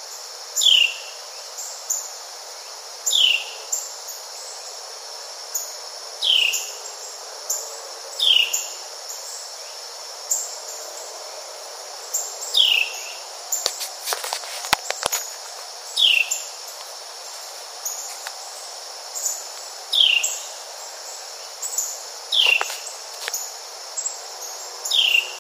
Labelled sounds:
Carolina Wren (Thryothorus ludovicianus)
- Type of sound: alarm call